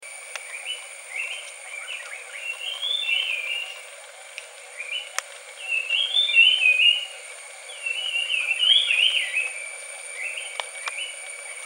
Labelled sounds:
Brown-cheeked Fulvetta (Alcippe poioicephala)
- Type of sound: call
- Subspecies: poioicephala
- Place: Mhadei Wildlife Sanctuary, North Goa, Goa, India
- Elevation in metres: 110
- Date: 2014-06-09 11:30
- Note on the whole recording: Was the recording modified significantly? No Habitat: Wet Evergreen forest, with plantations at some distance. Moderate human activity